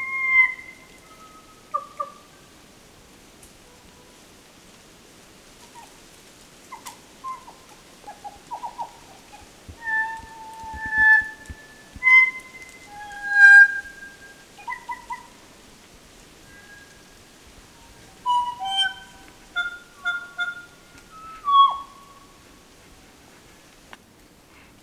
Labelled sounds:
North Island Kokako (Callaeas wilsoni)